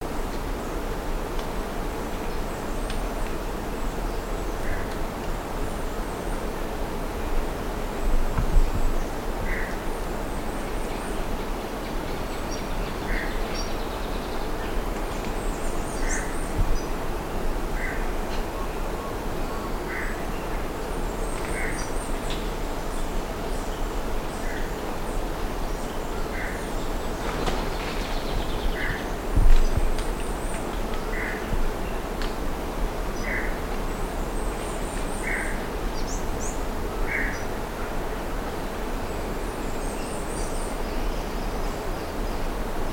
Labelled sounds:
Tawny-breasted Tinamou (Nothocercus julius)
- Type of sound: call
- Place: PNN Chingaza, San Fransisco, La Calera, Cundinamarca, Colombia
- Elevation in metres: 2970
- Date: 2003-11-19